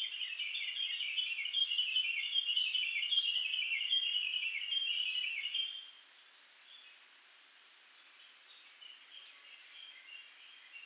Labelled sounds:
Grey Longbill (Macrosphenus concolor)
- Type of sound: song